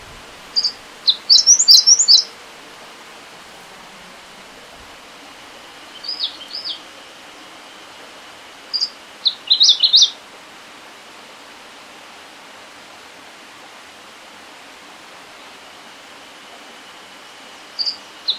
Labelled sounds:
Alström's Warbler (Phylloscopus soror)
- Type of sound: song
- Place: Foping Nature Reserve, Qinling Mountains, Shaanxi, China
- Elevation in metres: 1600
- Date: 2015-05-26 11:30